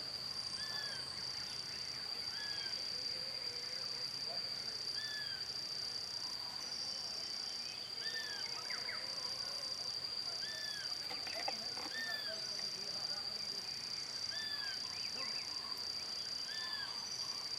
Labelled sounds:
Swainson's Flycatcher (Myiarchus swainsoni)
- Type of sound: call
- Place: Taquaral de Goiás, Taquaral de Goiás, Goiás, Brazil
- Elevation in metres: 750
- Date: 2022-11-15 6:37